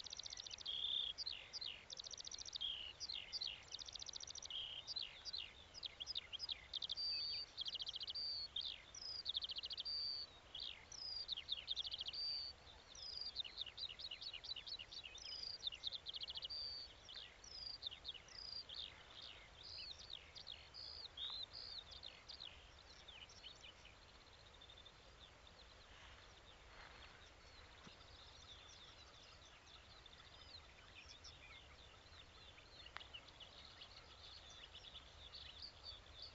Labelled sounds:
Eurasian Skylark (Alauda arvensis)
- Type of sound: song